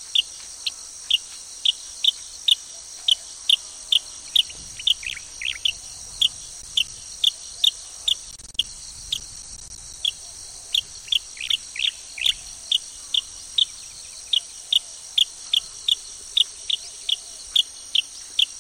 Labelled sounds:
Striated Grassbird (Megalurus palustris)
- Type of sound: song